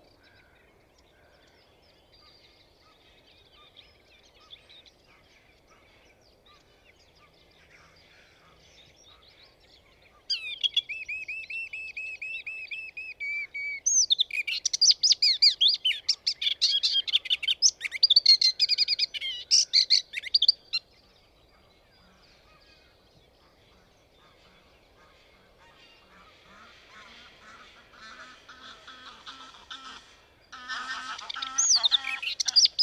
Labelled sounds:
Moustached Warbler (Acrocephalus melanopogon)
- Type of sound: song